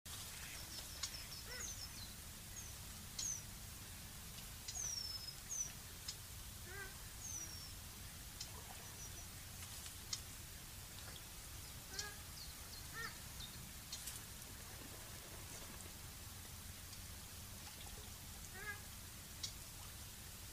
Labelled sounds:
African Reed Warbler (Acrocephalus baeticatus)
- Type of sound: call, subsong
- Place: brazo del este, sevilla, andalucía, Spain
- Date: 2016-01-08